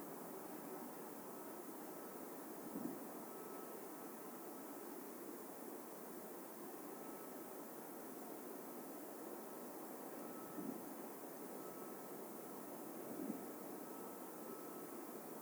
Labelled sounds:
Great Horned Owl (Bubo virginianus)